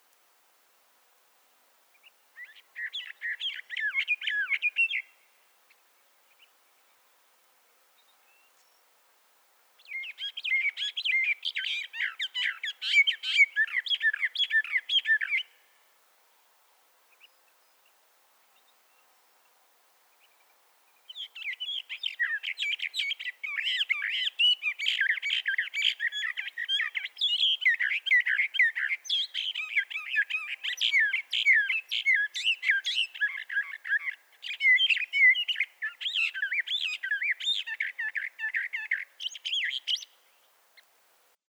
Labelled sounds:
Bendire's Thrasher (Toxostoma bendirei)
- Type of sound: song